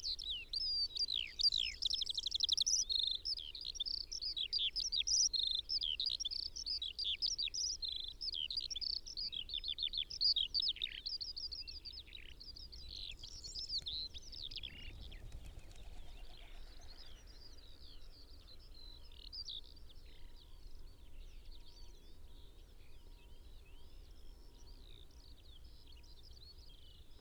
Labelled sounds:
Eurasian Skylark (Alauda arvensis)
- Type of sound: song